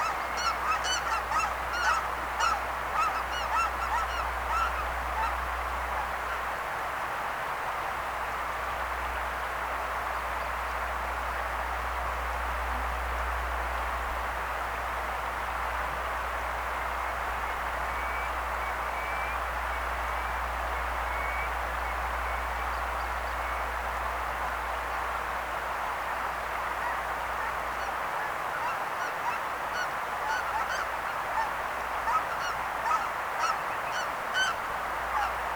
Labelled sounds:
Lesser White-fronted Goose (Anser erythropus)